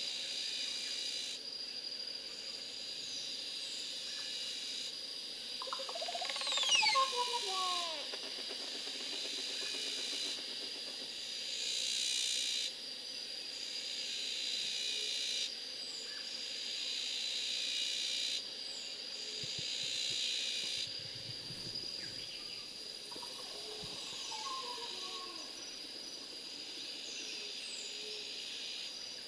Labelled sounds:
Crested Oropendola (Psarocolius decumanus)
- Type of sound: song